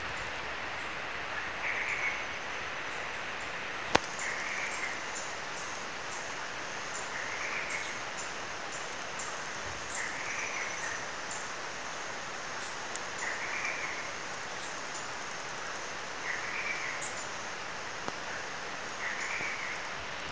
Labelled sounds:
Barred Forest Falcon (Micrastur ruficollis)
- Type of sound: song
- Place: PP Urugua-i, Misiones, Argentina
- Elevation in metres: 320
- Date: 2019-05-05 10:30
- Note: the recording was made with a cell phone in the Uruguai Park, Misiones. It is the original recording